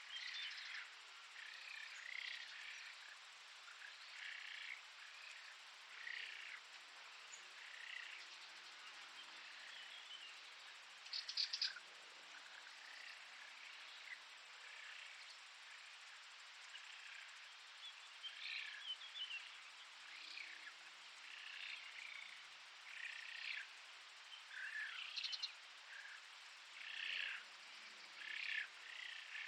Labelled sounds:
Eurasian Spoonbill (Platalea leucorodia)
- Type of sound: begging call